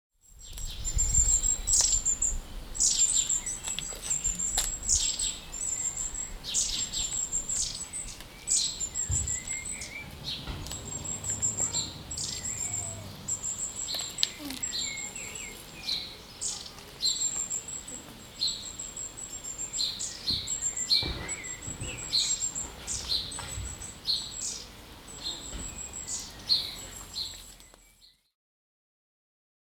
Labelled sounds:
Long-tailed Tit (Aegithalos caudatus)
- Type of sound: call
- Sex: female, male
- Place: Vandœuvres, Genève, Genève, Switzerland
- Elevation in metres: 420
- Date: 2020-05-10 16:35